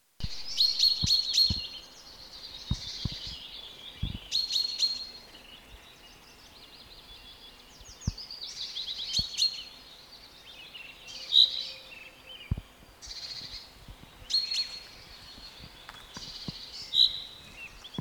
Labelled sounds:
Common Chaffinch (Fringilla coelebs)
- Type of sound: call
- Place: Falsterbo bird observatory and ringing station, Sweden
- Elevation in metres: 8
- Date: 2010-05-22 05:41
- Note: Also a distance song from another individual. And Song Thrush hear